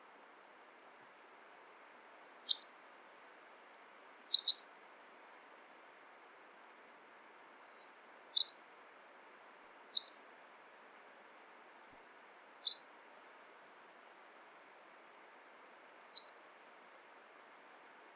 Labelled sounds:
Eastern Yellow Wagtail (Motacilla tschutschensis)
- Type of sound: alarm call
- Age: adult
- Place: Ice Cut, North Slope, Alaska, United States
- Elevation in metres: 340
- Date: 2020-06-10 08:00